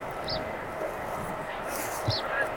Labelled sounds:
Richard's Pipit (Anthus richardi)
- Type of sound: flight call
- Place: Easington, East Riding of Yorkshire, England, United Kingdom
- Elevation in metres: 10
- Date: 2014-04-19 12:00
- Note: Initially thought to be a Blyth's Pipit, this recording proved it to be a Richard's